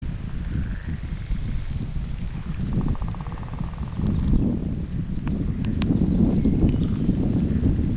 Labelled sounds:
Eurasian Three-toed Woodpecker (Picoides tridactylus)
- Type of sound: drumming
- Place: Medvedevskiy rayon, Mari El Republic, Russian Federation
- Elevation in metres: 110
- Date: 2014-06-22 05:30